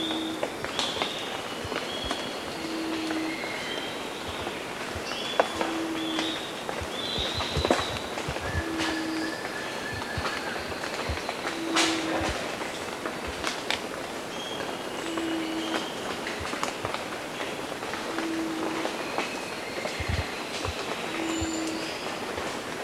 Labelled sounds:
Ruddy Quail-Dove (Geotrygon montana)
- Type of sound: song